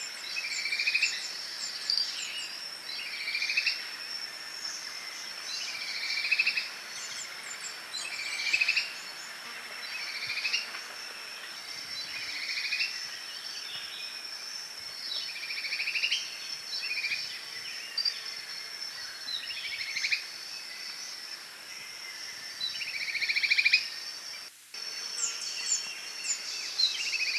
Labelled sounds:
White-throated Spadebill (Platyrinchus mystaceus)
- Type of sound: song